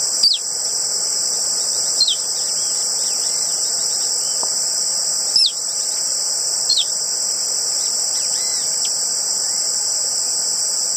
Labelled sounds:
Rufous-sided Crake (Laterallus melanophaius)
- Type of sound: call